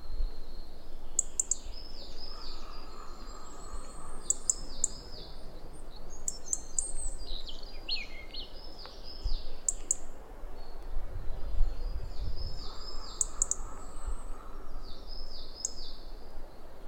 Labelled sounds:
European Robin (Erithacus rubecula)
- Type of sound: alarm call